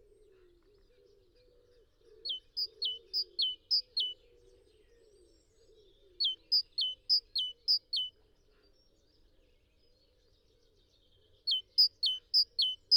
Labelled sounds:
Great Tit (Parus major)
- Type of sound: song